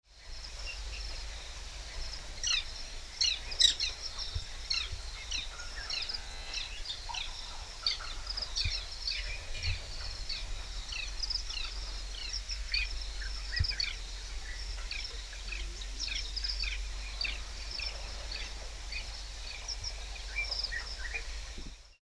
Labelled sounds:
Dickinson's Kestrel (Falco dickinsoni)
- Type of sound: flight call
- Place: Sanje, Morogoro, Tanzania
- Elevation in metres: 300
- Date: 2011-10-27 06:53
- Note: Two individuals flying in circle over fields near secondary forest